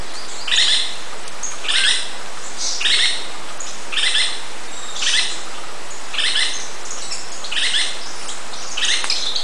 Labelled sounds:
Yellow-fronted Woodpecker (Melanerpes flavifrons)
- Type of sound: song
- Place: Presidente Getúlio, Santa Catarina, Brazil
- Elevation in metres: 340
- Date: 2010-08-20 12:59